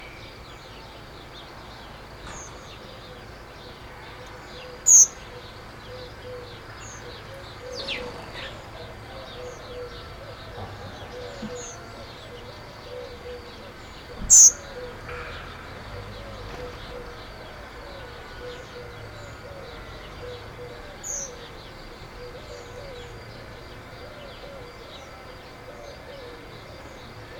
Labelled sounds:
Mediterranean Flycatcher (Muscicapa tyrrhenica)
- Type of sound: flight call
- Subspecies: balearica
- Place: Formentera (near Platja de Migjorn), Illes Balears, Illes Balears, Spain
- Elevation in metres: 10
- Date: 2022-07-20 06:21